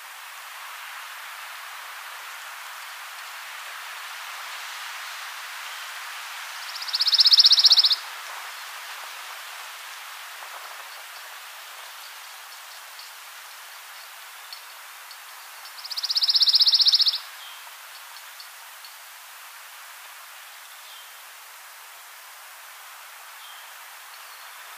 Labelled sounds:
Pine Warbler (Setophaga pinus)
- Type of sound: song